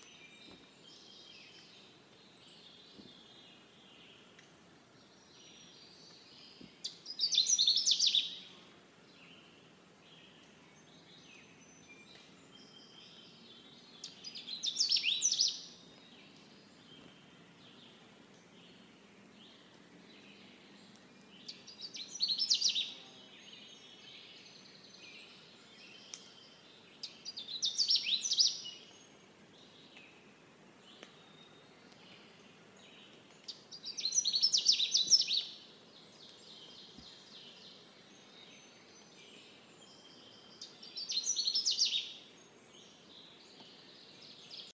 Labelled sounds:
Canada Warbler (Cardellina canadensis)
- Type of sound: song